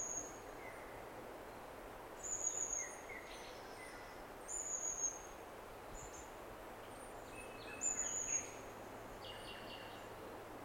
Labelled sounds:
Long-tailed Tit (Aegithalos caudatus)
- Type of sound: call